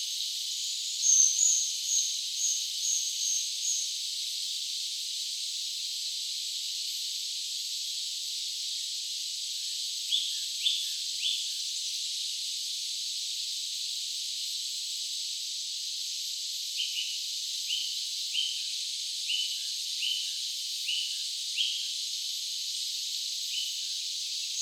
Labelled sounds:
Blue-eared Kingfisher (Alcedo meninting)